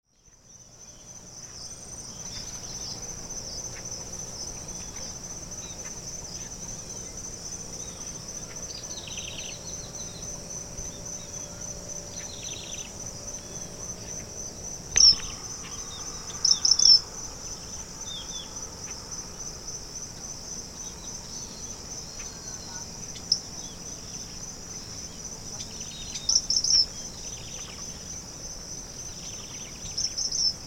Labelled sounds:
Spotted Bush Warbler (Locustella thoracica)
- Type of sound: song
- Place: Nam Kham Nature Reserve, Chiang Saen District, Chiang Rai, Thailand
- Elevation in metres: 360
- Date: 2016-02-20 18:40